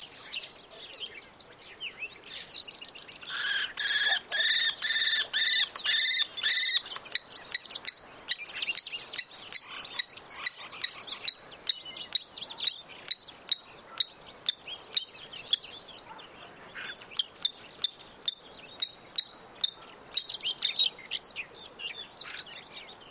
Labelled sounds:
Common Kestrel (Falco tinnunculus)
- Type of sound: call
- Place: Erdene, Töv, Mongolia
- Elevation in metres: 1600
- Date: 2017-06-02 18:00